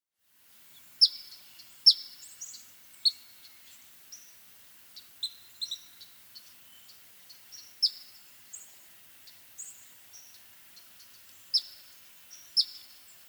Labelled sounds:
Black Phoebe (Sayornis nigricans)
- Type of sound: call
- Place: Monument Rd and nearby trails, Tijuana River Valley, San Diego, California, United States
- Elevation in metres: 10
- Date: 2012-12-09 07:45